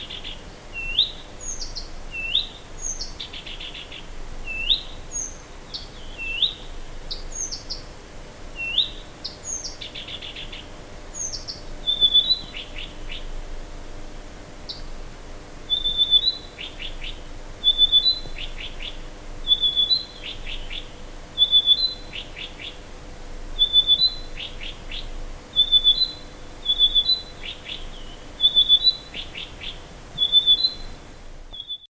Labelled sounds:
Blyth's Reed Warbler (Acrocephalus dumetorum)
- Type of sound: song